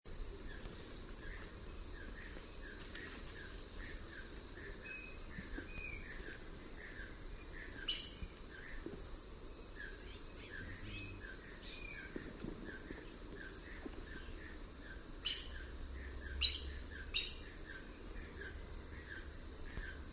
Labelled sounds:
Collared Aracari (Pteroglossus torquatus)
- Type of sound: song
- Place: El canon del Rio Claro, Antioquia, Colombia
- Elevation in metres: 300
- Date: 2012-09-08 08:12